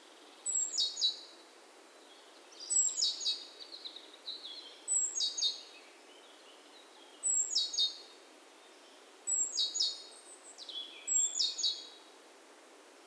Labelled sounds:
Great Tit (Parus major)